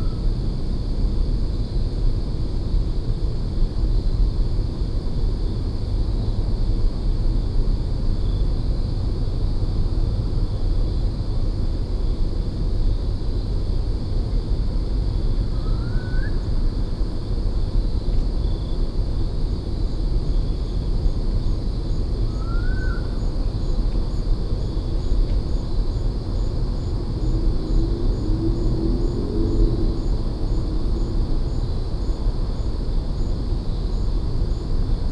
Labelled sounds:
Eastern Screech Owl (Megascops asio)
- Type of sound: call